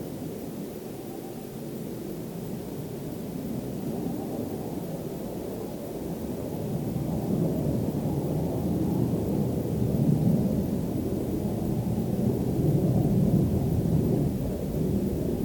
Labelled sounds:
Boreal Owl (Aegolius funereus)